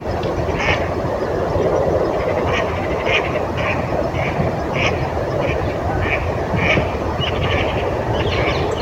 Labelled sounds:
Mallard (Anas platyrhynchos)
- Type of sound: alarm call, flight call
- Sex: male
- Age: adult
- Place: Sant'Angelo di piove di sacco (near Piera), Provincia di Padova, Veneto, Italy
- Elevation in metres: 10
- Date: 2023-03-01 08:00